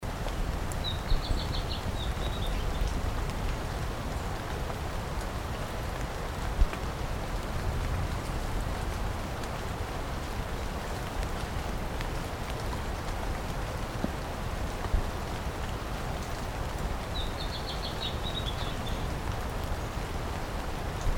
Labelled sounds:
Bertoni's Antbird (Drymophila rubricollis)
- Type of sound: Song
- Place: Parque Nacional Itatiaia (Hotel Simon), Rio de Janeiro, Brazil
- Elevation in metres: 1080
- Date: 2004-02-25